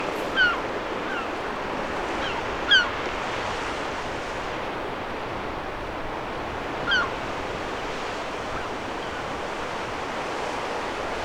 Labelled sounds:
European Herring Gull (Larus argentatus)
- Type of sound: call, flight call
- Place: Goulien, Finistere, Brittany, France
- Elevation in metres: 20
- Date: 2022-07-15 10:30
- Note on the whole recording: Réserve du Cap Sizun. These birds are flying along the cliffs over the ocean